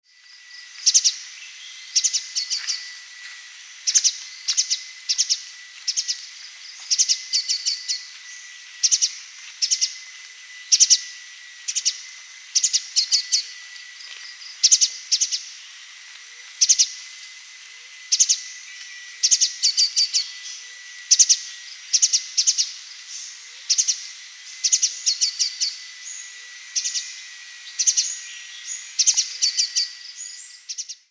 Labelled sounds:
Grey-breasted Spiderhunter (Arachnothera modesta)
- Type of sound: song
- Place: Krabi, Thailand
- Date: 2009-04-09
- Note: initially uploaded as A.affinis